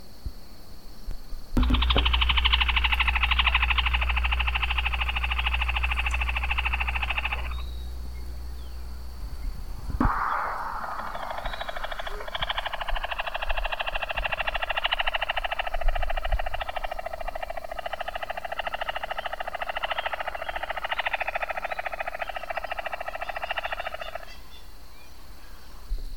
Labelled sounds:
Red-and-white Crake (Laterallus leucopyrrhus)
- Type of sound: song
- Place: Resende, Rio de Janeiro, Brazil
- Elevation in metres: 800
- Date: 2021-09-23 16:51